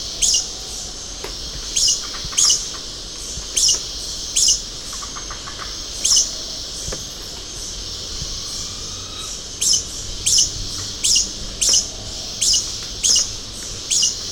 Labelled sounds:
Long-billed Hermit (Phaethornis longirostris)
- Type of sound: song